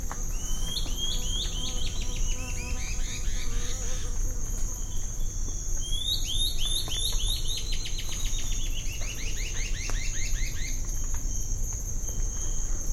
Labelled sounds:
White-cheeked Antbird (Gymnopithys leucaspis)
- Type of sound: song
- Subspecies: lateralis
- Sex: female, male
- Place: Manacapuru, Amazonas, Brazil
- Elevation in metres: 30
- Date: 2015-07-19 06:30
- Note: in terra firme forest